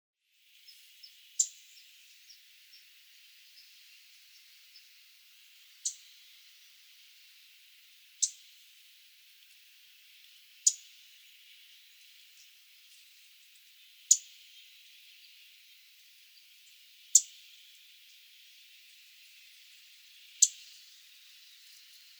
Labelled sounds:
Townsend's Warbler (Setophaga townsendi)
- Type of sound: call
- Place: Greenwood Cemetery, San Diego, California, United States
- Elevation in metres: 50
- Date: 2012-12-08 09:17
- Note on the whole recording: wintering bird in park-like city cemetery